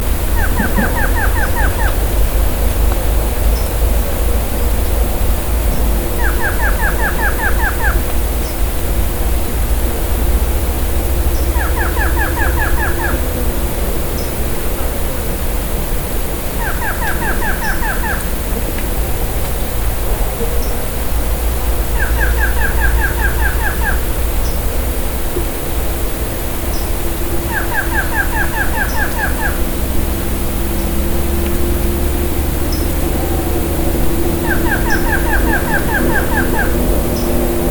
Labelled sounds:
Variable Antshrike (Thamnophilus caerulescens)
- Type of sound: song
- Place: Panga Research Station, Minas Gerais, Brazil
- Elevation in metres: 700
- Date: 2011-05-17 11:00
- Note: not seen. Cerradao habitat